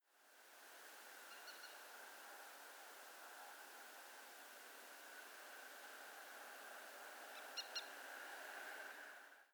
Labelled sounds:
Common Moorhen (Gallinula chloropus)
- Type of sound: flight call, nocturnal flight call
- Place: Tychy Hetmańska (near Tychy), Tychy, śląskie, Poland
- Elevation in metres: 260
- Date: 2020-06-12 00:09